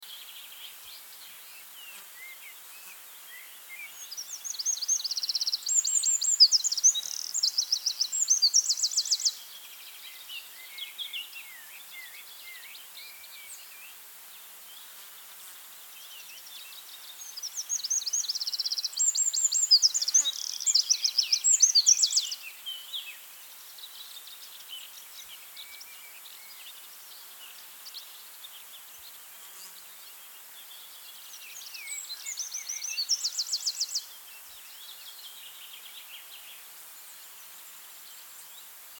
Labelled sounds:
Eurasian Wren (Troglodytes troglodytes)
- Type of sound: song
- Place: Sierra de Béjar (near Candelario), Salamanca, Castilla y León, Spain
- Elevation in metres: 1400
- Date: 2022-06-12 09:00